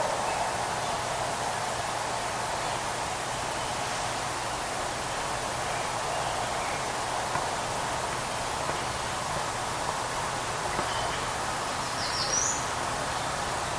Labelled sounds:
American Redstart (Setophaga ruticilla)
- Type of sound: song